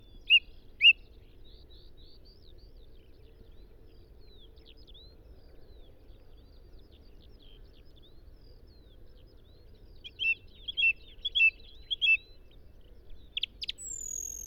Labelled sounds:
Song Thrush (Turdus philomelos)
- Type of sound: song
- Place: Ryedale District (near Helperthorpe), North Yorkshire, England, United Kingdom
- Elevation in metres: 80
- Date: 2017-06-03 07:02